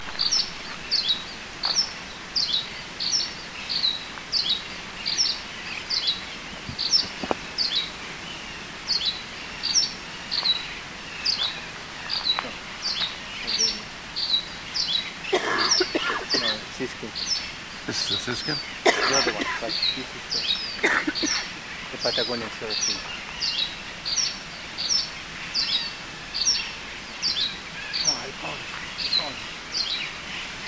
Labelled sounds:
Patagonian Sierra Finch (Phrygilus patagonicus)
- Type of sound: song
- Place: Altos de Lircay NP, Chile
- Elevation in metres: 1200
- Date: 2015-03-11 18:03
- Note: Recorded while looking at it at a range of about 8 meters. It was in a beech tree overhanging the road. Equipment: Olympus LS-10 and a Sennheiser MKE-400 short shotgun microphone. Modifications to the file: cropped